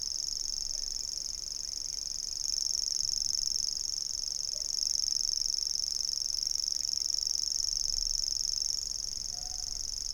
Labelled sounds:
Common Grasshopper Warbler (Locustella naevia)
- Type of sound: song
- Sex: male
- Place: Dervaig, Argyll and Bute, Scotland, United Kingdom
- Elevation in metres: 0
- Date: 2011-05-03 09:24